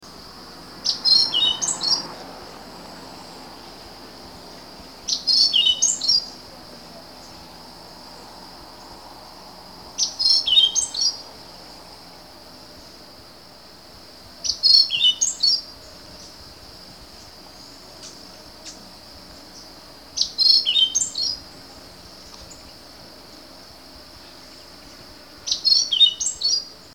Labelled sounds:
Orange-billed Nightingale-Thrush (Catharus aurantiirostris)
- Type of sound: song
- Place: Highway to Wilson Botanical Garden, Las Cruces, Puntaneras, Costa Rica
- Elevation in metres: 1000
- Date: 1993-11-25